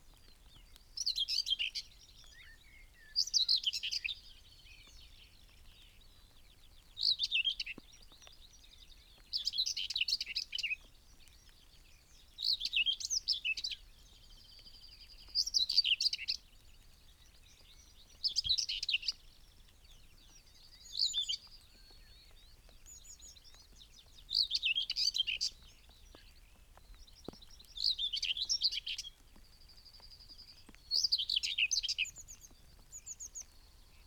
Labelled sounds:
Common Whitethroat (Curruca communis)
- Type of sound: song